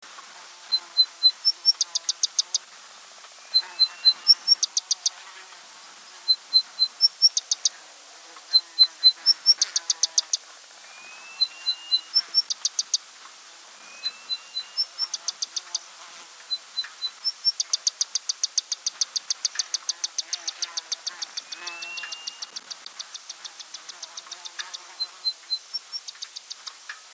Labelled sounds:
Cloud Cisticola (Cisticola textrix)
- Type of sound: song
- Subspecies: major
- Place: Benfontijn Gamereserve, Lejweleputswa, Free State, South Africa
- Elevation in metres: 1200
- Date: 2013-02-13